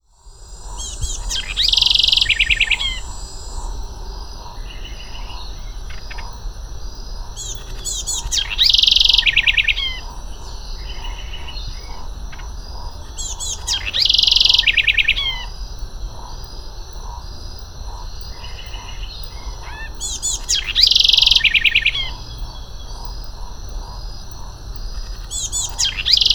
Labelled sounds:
House Wren (Troglodytes aedon)
- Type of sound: song
- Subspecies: musculus
- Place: Iracema Falls, Presidente Figuereido, AM, Brazil
- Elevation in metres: 120
- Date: 2016-11-02 04:30